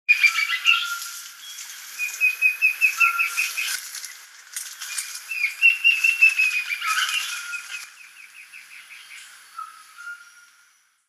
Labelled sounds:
Rondonia Warbling Antbird (Hypocnemis ochrogyna)
- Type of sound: duet
- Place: Sinop, Mato Grosso, Brazil
- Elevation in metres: 340
- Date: 2017-09-16 08:30
- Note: Birds vocalizing in low bushes of the forest while responding to playback. With Lisa Miron and Maickel Sand